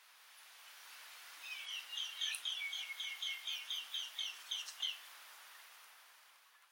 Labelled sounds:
Asian Green Bee-eater (Merops orientalis)
- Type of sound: call
- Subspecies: ferrugeiceps
- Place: Bang Phra reservoir, Chon Buri, Thailand
- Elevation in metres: 30
- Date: 2016-05-22 12:00